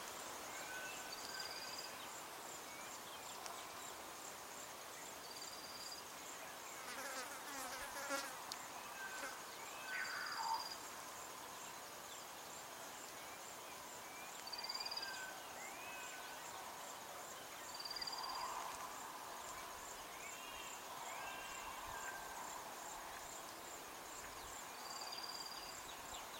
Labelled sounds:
Black Cuckooshrike (Campephaga flava)
- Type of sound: song
- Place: Xanadu Farm, Lusaka, Zambia
- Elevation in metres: 1300
- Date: 2014-11-11 17:00